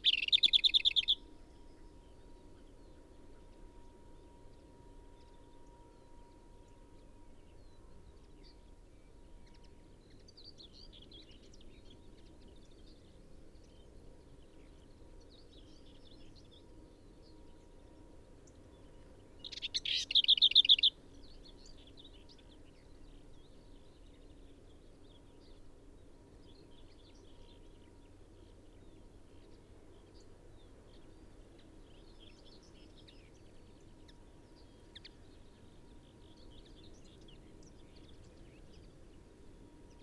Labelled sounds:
Lesser Whitethroat (Curruca curruca)
- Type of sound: song